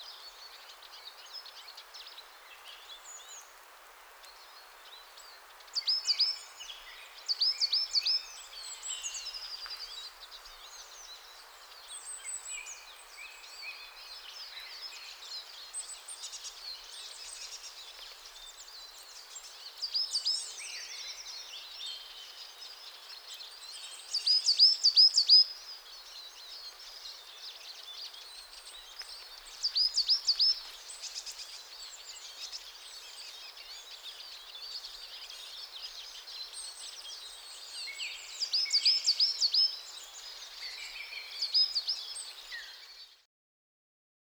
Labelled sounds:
Coal Tit (Periparus ater)
- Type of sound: song